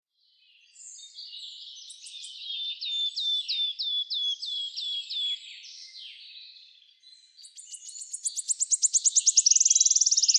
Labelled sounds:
Wood Warbler (Phylloscopus sibilatrix)
- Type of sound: song
- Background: Vink)
- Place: Waharday, Luxembourg, Belgium
- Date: 2007-05-13 06:50